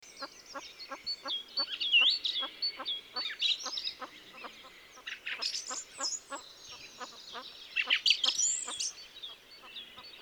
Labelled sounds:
Western Capercaillie (Tetrao urogallus)
- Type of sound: call
- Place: Tivedens National Park, Västergötland, Sweden
- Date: 2011-04-22 04:58
- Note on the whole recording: Call from female at treetop. Same bird as XC84282